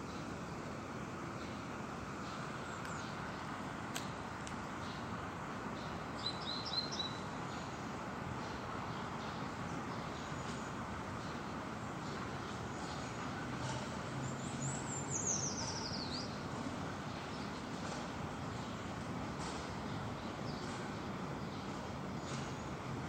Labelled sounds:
Eurasian Treecreeper (Certhia familiaris)
- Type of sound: song